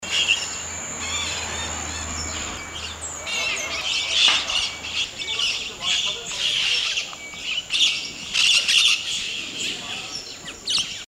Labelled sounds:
White-crowned Parrot (Pionus senilis)
- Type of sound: call
- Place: La Tirimbina Lodge, Costa Rica
- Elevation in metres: 150
- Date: 2012-07-10